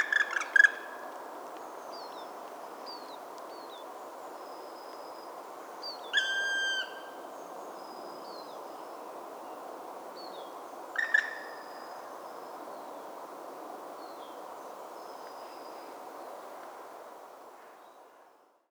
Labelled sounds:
Black Woodpecker (Dryocopus martius)